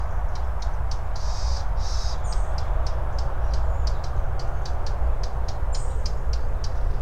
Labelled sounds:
Eurasian Blackcap (Sylvia atricapilla)
- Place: Av. de La Investigación 1 (near Badajoz), Badajoz, Extremadura, Spain
- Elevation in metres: 180
- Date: 2022-11-01 18:40